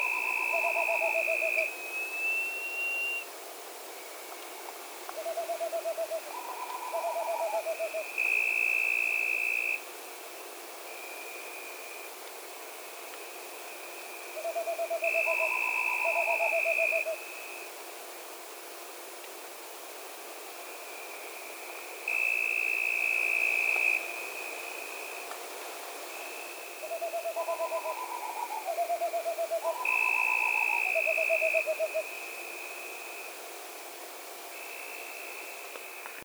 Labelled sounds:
White-throated Screech Owl (Megascops albogularis)
- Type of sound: song